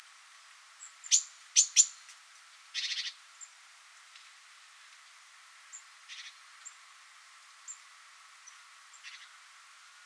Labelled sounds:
Great Tit (Parus major)
- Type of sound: call
- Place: Karlsruhe (near Eggenstein-Leopoldshafen), Karlsruhe, Baden-Württemberg, Germany
- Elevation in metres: 100
- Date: 2018-11-24 16:30